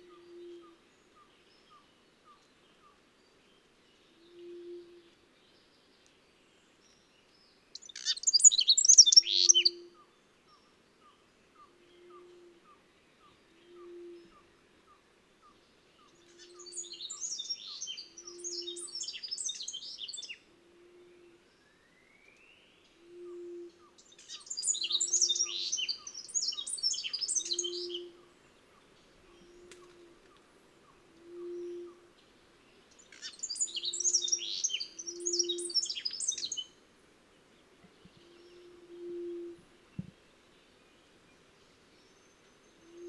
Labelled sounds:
Rufous-browed Wren (Troglodytes rufociliatus)
- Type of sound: song